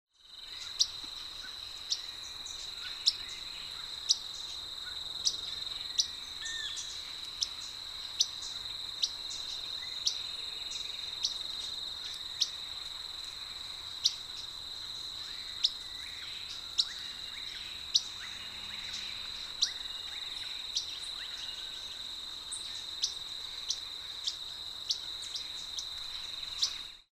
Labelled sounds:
Least Flycatcher (Empidonax minimus)
- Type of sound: call
- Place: Finca El Zur, Escuintla, Guatemala
- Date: 2024-02-10 07:30